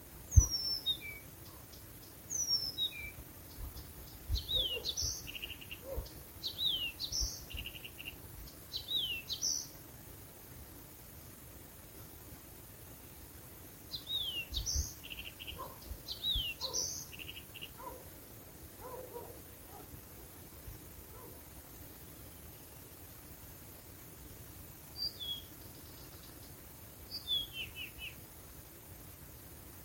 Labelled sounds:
Blyth's Reed Warbler (Acrocephalus dumetorum)
- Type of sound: song